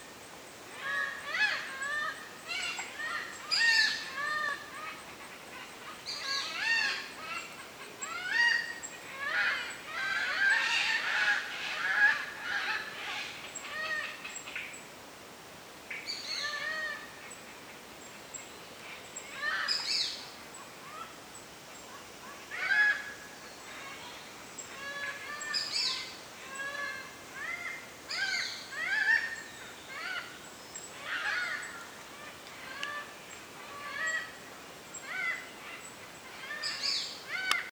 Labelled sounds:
Malabar Grey Hornbill (Ocyceros griseus)
- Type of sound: call